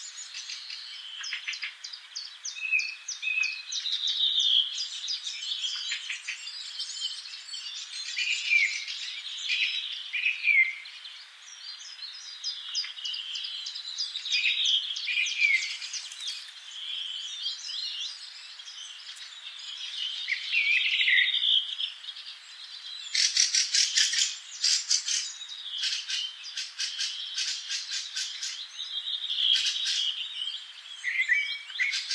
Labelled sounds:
Song Thrush (Turdus philomelos)
- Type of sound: song